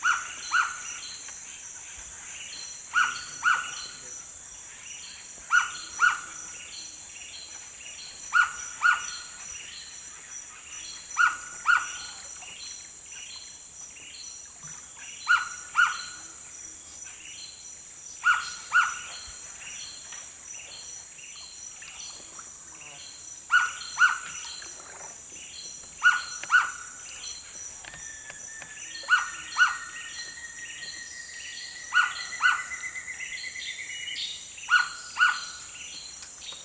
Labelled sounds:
Hooded Pitta (Pitta sordida)
- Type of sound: song